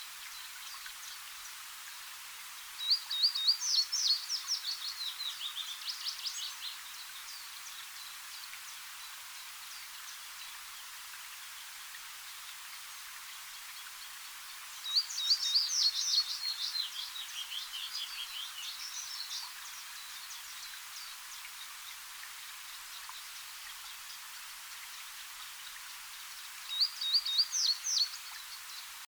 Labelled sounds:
Common Reed Bunting (Emberiza schoeniclus)
- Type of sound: song